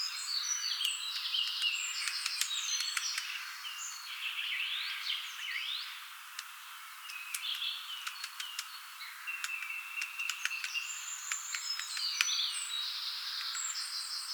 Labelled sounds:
Great Spotted Woodpecker (Dendrocopos major)